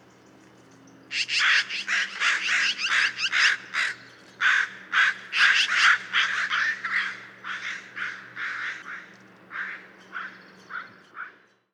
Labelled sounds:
Black-billed Magpie (Pica hudsonia)
- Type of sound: call